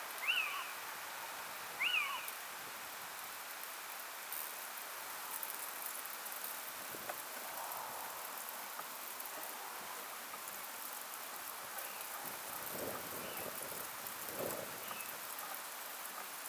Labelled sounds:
Little Owl (Athene noctua)